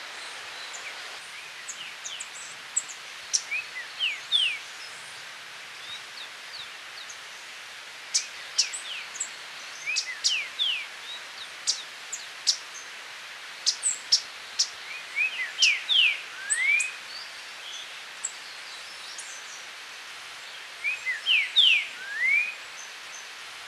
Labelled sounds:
Green-winged Saltator (Saltator similis)
- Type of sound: song